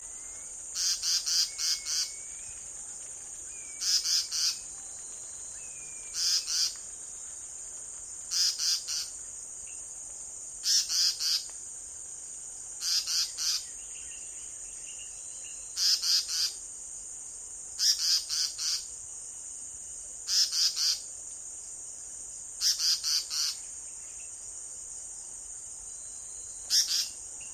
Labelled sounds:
Red-bellied Paradise Flycatcher (Terpsiphone rufiventer)
- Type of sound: call
- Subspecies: nigriceps
- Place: Cosrou, Dabou, Lagunes, Ivory Coast
- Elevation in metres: 80
- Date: 2015-12-11 18:00